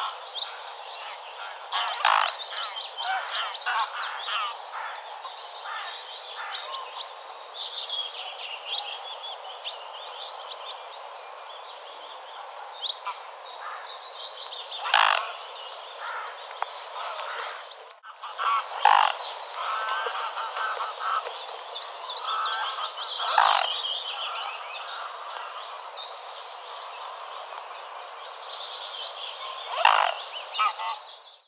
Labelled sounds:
Mute Swan (Cygnus olor)
- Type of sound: call